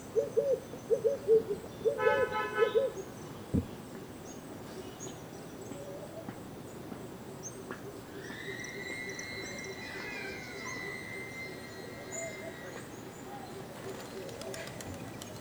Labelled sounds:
Red-eyed Dove (Streptopelia semitorquata)
- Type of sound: song